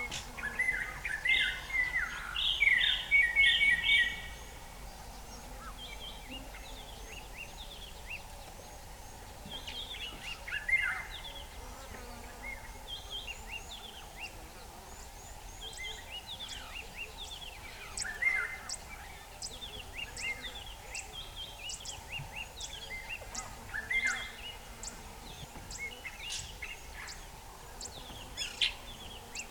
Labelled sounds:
Collared Palm Thrush (Cichladusa arquata)
- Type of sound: song